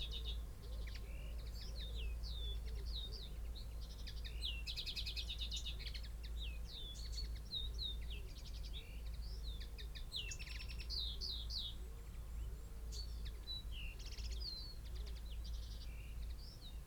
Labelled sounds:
Common Linnet (Linaria cannabina)
- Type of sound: song